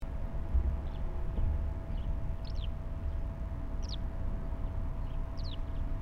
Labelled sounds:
Eurasian Skylark (Alauda arvensis)
- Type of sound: call
- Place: Arrondissement de Lisieux (near Petiville), Calvados, Normandie, France
- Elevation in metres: 20
- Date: 2023-11-17 10:30